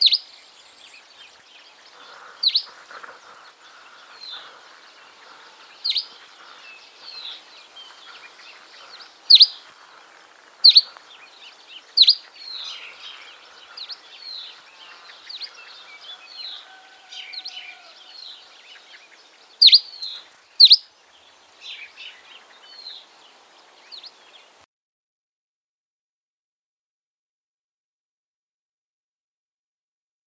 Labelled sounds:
Canary Islands Chiffchaff (Phylloscopus canariensis)